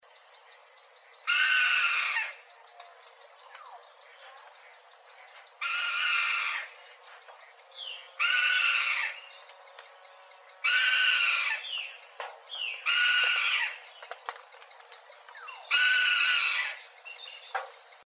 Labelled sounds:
Black Caracara (Daptrius ater)
- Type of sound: call
- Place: Finca San Jorge, Morelia/Caquetá, Colombia
- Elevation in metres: 240
- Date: 2020-10-04 08:30